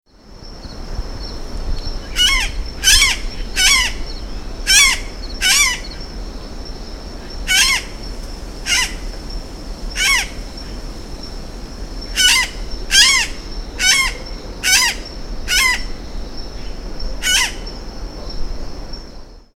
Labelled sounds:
Azure Jay (Cyanocorax caeruleus)
- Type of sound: song
- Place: Bairro do Guaraú, Peruíbe, São Paulo State, Brazil
- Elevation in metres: 5
- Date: 2008-11-13